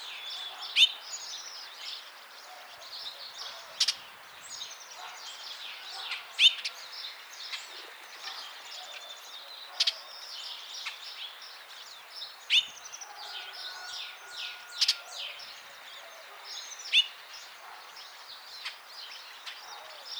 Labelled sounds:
Hooded Oriole (Icterus cucullatus)
- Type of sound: call